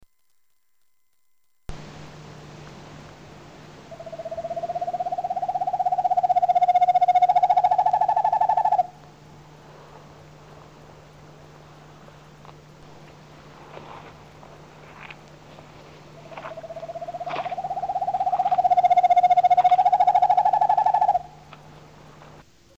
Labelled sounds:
Undulated Antpitta (Grallaria squamigera)
- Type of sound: Song
- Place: Bosque Unchog, Huanuco, Peru
- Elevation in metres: 3575
- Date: 2001-10-27